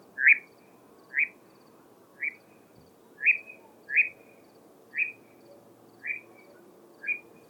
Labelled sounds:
European Nightjar (Caprimulgus europaeus)
- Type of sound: song
- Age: adult
- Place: Bergen op Zoom, Bergen op Zoom, Noord-Brabant, Netherlands
- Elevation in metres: 10
- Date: 2020-05-26 22:25
- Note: Modifications: Processed in Audacity; amplification (+18 - +24 dB), (background) noise filter (-18dB). Habitat: Small heather field surrounded by forest Behaviour: Visual in silhouette only , flight display while calling